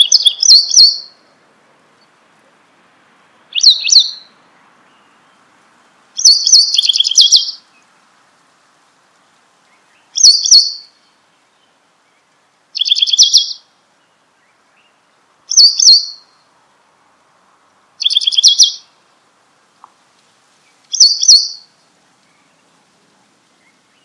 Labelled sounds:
African Pied Wagtail (Motacilla aguimp)
- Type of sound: song
- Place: uMhlathuze Municipality (near Richards Bay), (South) Uthungulu DC, KwaZulu-Natal, South Africa
- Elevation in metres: 30
- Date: 2018-11-10 08:30